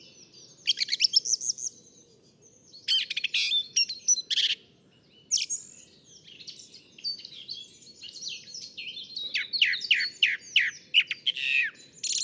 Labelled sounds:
Song Thrush (Turdus philomelos)
- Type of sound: song
- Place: Chassey, Côte-d'Or, Bourgogne-Franche-Comté, France
- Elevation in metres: 380
- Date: 2020-04-04 06:48